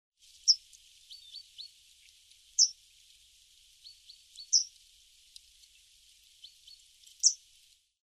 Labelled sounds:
Grey Wagtail (Motacilla cinerea)
- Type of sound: flight call
- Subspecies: cinerea
- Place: Gmina Łomianki (near Łomianki Dolne), Warsaw West County, Masovian Voivodeship, Poland
- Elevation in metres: 80
- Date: 2020-10-25 10:00